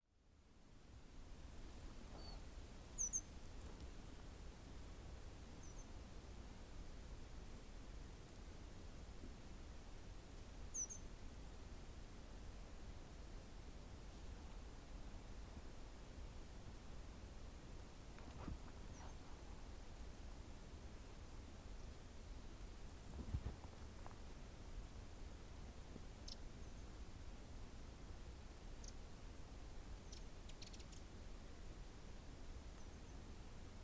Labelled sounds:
Black-throated Accentor (Prunella atrogularis)
- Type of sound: call
- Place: Zhabagly, Tulkibas, South Kazakhstan Province, Kazakhstan
- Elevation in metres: 1500
- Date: 2012-10-02 08:00
- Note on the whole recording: Same bird as in XC679455